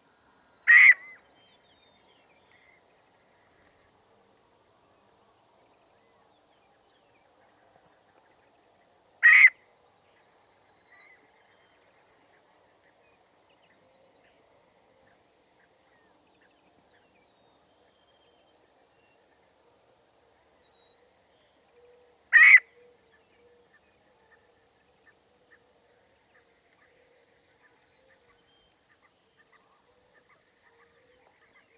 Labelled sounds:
Scaled Quail (Callipepla squamata)